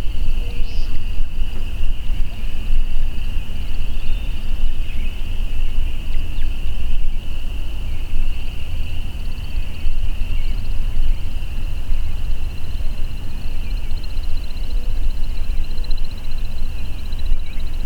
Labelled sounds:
American Woodcock (Scolopax minor)